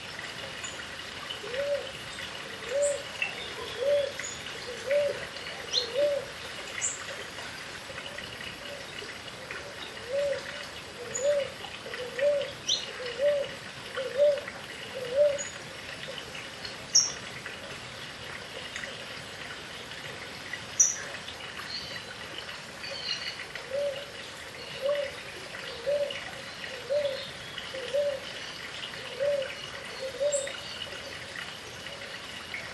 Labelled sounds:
Ruddy Ground Dove (Columbina talpacoti)
- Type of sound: song
- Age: adult
- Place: Parque Estadual Altamiro de Moura Pacheco, Goianápolis, Goiás, Brazil
- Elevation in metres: 800
- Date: 2022-08-13 12:34